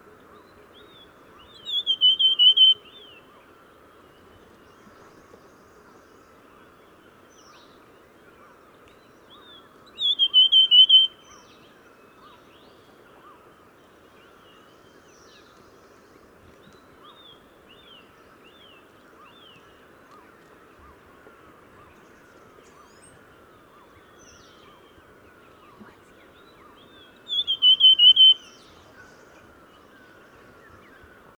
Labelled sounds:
Beautiful Sibia (Heterophasia pulchella)
- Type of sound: song